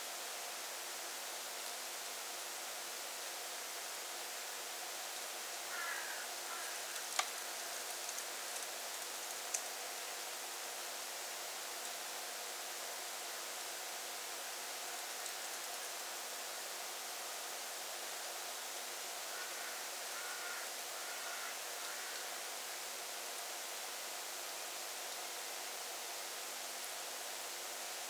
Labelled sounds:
Carrion Crow (Corvus corone)
- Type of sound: flight call, nocturnal flight call
- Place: Wijk bij Duurstede, Utrecht, Netherlands
- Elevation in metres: 4
- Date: 2020-03-19 1:20